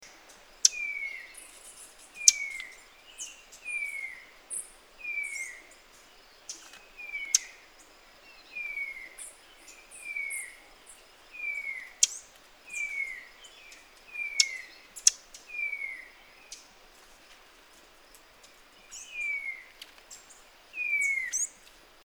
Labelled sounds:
Yellow-backed Tanager (Hemithraupis flavicollis)
- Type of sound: call
- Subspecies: peruana
- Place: Shaime cutoff road, Zamora-Chinchipe, Ecuador
- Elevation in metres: 940
- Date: 2011-08-14 08:20
- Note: natural vocalization; from a male bird low in a fruiting tree. The last call of the cut given in flight